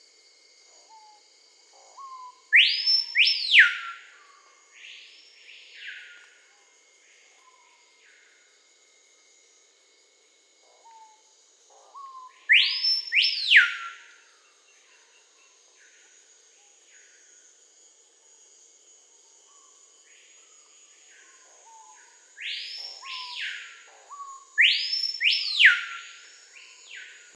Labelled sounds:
Screaming Piha (Lipaugus vociferans)
- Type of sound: song